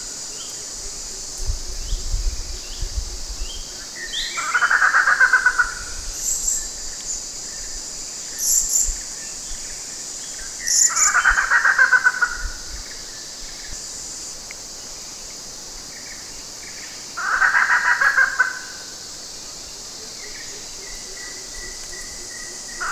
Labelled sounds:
Germain's Peacock-Pheasant (Polyplectron germaini)
- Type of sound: call